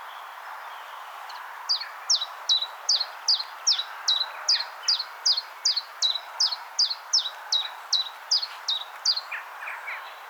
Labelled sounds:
Common Chiffchaff (Phylloscopus collybita)
- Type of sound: song